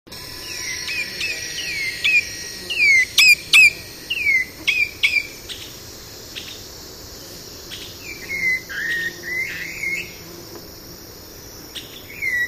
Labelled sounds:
Blue-bellied Parrot (Triclaria malachitacea)
- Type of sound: song
- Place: Parque do Zizo, Sao Paulo state, Brazil
- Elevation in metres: 630
- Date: 2006-02-05 7:40